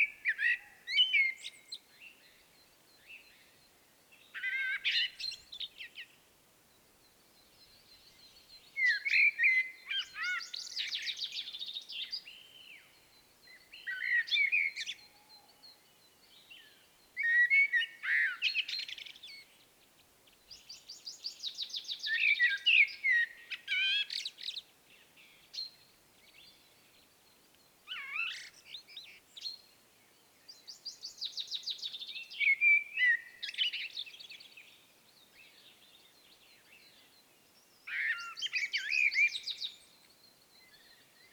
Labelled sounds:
Common Blackbird (Turdus merula)
- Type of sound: song